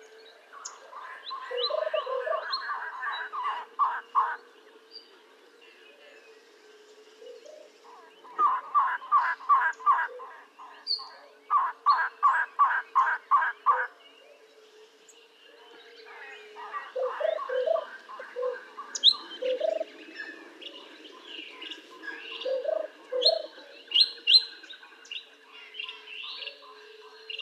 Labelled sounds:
Russet-crowned Motmot (Momotus mexicanus)
- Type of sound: call